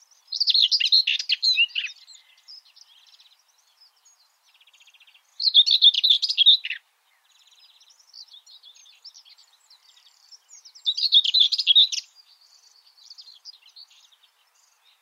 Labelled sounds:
Common Whitethroat (Curruca communis)
- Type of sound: song